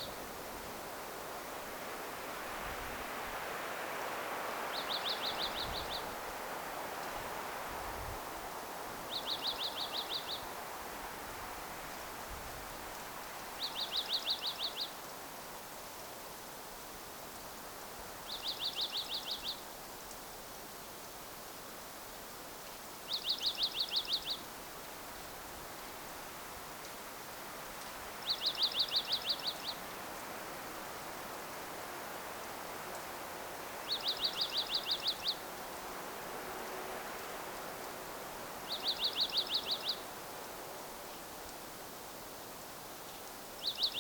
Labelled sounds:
Dark-eyed Junco (Junco hyemalis)
- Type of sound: song